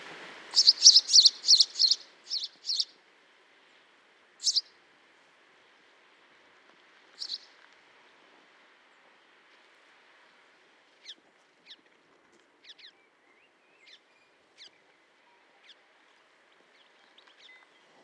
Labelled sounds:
Italian Sparrow (Passer italiae)
- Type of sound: flight call
- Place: Rogliano, Haute-Corse, Corse, France
- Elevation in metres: 0
- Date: 2019-04-06 07:00